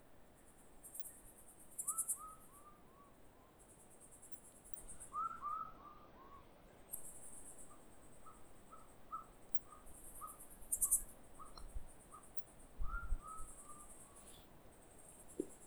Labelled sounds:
Rufous-bellied Nighthawk (Lurocalis rufiventris)
- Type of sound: song
- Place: Santa Bárbara, Santander, Colombia
- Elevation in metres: 2600
- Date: 2023-01-28 05:30